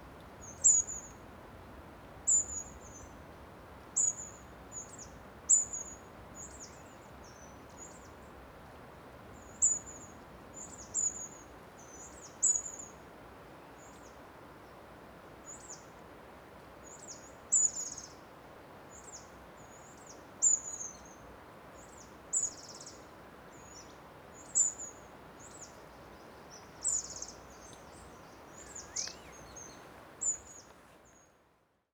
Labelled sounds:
Black-browed Bushtit (Aegithalos bonvaloti)
- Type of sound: call